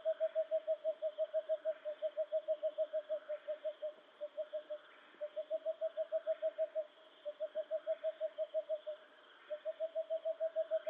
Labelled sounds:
Whiskered Screech Owl (Megascops trichopsis)
- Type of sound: song